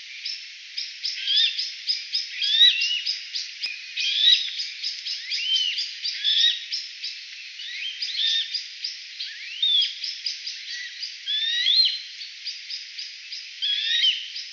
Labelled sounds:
Eurasian Coot (Fulica atra)
- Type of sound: call